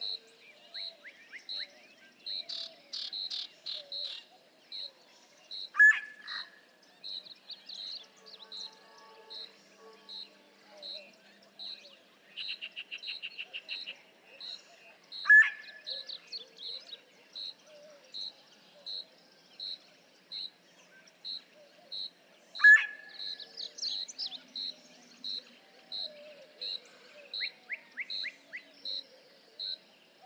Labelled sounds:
Elegant Quail (Callipepla douglasii)